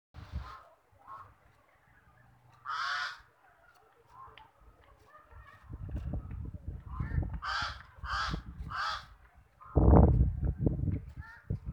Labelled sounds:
Pied Crow (Corvus albus)
- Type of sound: call
- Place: ngaramtoni, arusha, Tanzania
- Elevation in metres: 1400
- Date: 2017-06-13 14:04